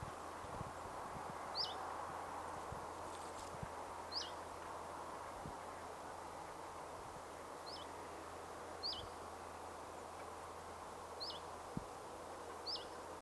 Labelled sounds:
Common Chiffchaff (Phylloscopus collybita)
- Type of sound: call
- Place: Strängnäs Municipality, Södermanlands län, Sweden
- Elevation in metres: 10
- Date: 2020-04-24 16:20
- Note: sweloo